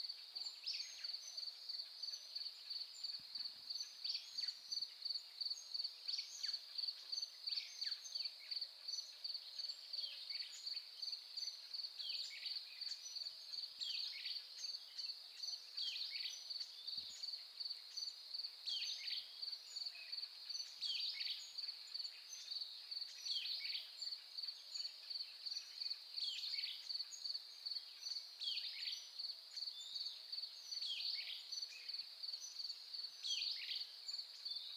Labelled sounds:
Sulphur-bellied Flycatcher (Myiodynastes luteiventris)
- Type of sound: dawn song